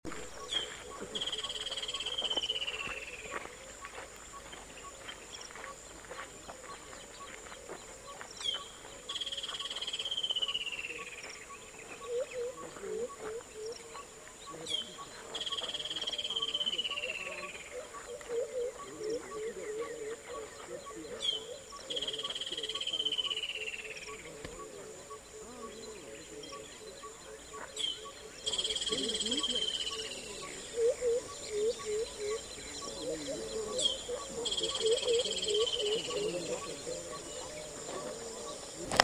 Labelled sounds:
Woodland Kingfisher (Halcyon senegalensis)
- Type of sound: call
- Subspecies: fuscopileus
- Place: Ebekawopa, nr Kakum National Park, Ghana
- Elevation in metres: 170
- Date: 2013-03-28 11:00
- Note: The typical call, this is this rather grey-headed subspecies